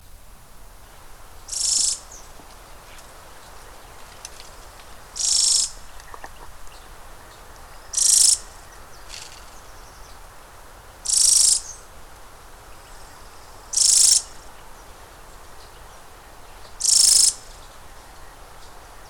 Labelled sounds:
Crescent-chested Warbler (Oreothlypis superciliosa)
- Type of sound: song
- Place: Cerro San Felipe (La Cumbre), Oaxaca, Mexico
- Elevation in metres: 2600
- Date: 2001-03-11 11:30
- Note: ID certainty 100%. (Archiv. tape 121 side B track 17 seq. B)